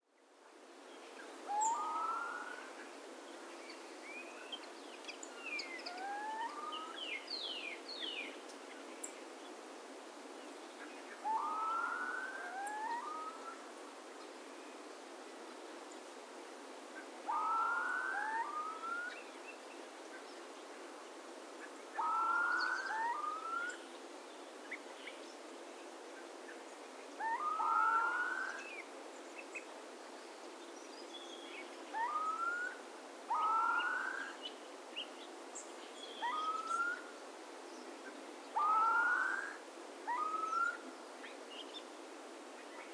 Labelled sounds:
Little Owl (Athene noctua)
- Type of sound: call
- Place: Luz, Tavira, Faro, Portugal
- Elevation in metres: 20
- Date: 2021-11-10 15:22
- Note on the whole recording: Recorder: Zoom H1n Windscreen: Zoom WSU-1 Editing: Audacity (High-pass filter 250Hz/48dB, sound normalized to -3dB)